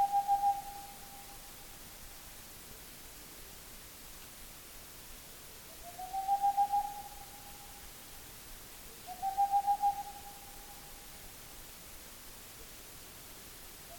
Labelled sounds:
Boreal Owl (Aegolius funereus)
- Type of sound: song